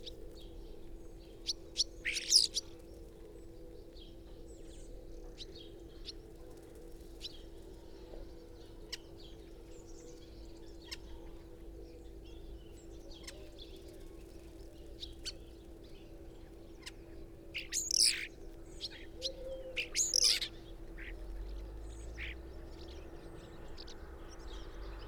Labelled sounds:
Common Starling (Sturnus vulgaris)
- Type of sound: call
- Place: Ryedale District (near Helperthorpe), North Yorkshire, England, United Kingdom
- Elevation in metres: 80
- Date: 2016-08-30 06:25